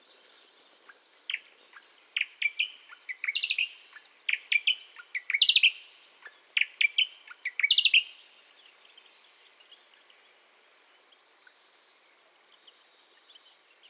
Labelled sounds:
Gray's Grasshopper Warbler (Helopsaltes fasciolatus)
- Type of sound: song
- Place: Bol'shaya Rechka, Irkutsky District, Irkutskaya oblast', Russian Federation
- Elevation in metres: 460
- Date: 2019-06-18 11:00